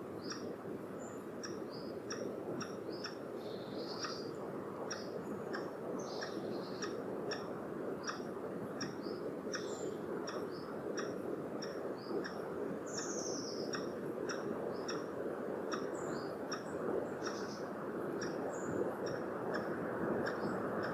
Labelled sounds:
Grey-headed Woodpecker (Picus canus)